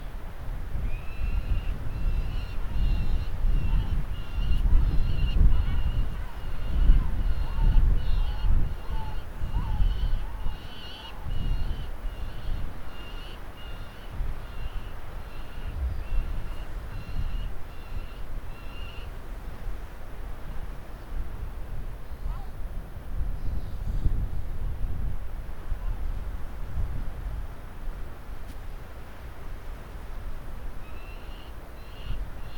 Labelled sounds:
Peregrine Falcon (Falco peregrinus)
- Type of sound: call, flight call
- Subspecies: brookei
- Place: Favignana, Free municipal consortium of Trapani, Sicily, Italy
- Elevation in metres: 30
- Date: 2022-06-29 18:30
- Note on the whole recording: Juvenile with adults